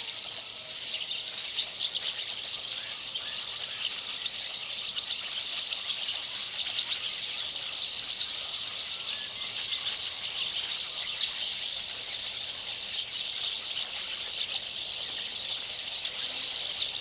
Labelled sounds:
Rosy Starling (Pastor roseus)
- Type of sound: call